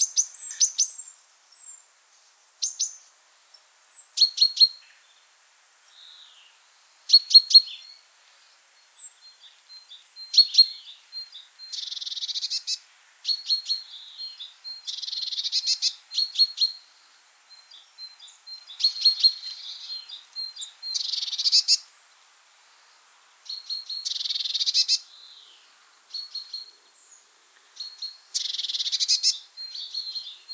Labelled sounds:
Great Tit (Parus major)